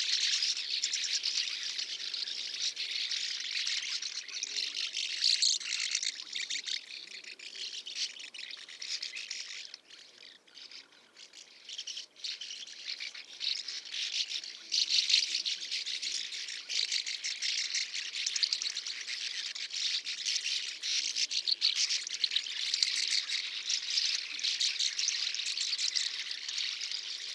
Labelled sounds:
Pale Martin (Riparia diluta)